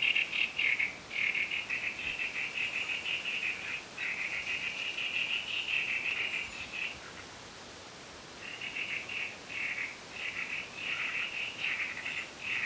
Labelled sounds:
Terrestrial Brownbul (Phyllastrephus terrestris)
- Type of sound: call